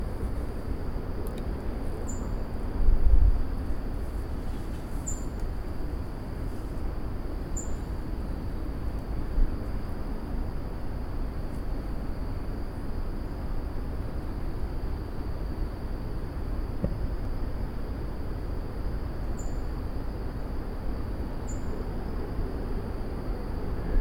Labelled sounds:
Blue-headed Sunbird (Cyanomitra alinae)
- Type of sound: call
- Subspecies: alinae
- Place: Rwenzori Mountains, Western Region, Uganda
- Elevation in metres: 2000
- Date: 2023-06-30 15:30